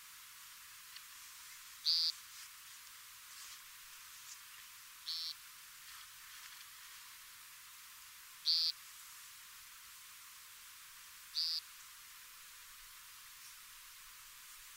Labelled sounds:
American Woodcock (Scolopax minor)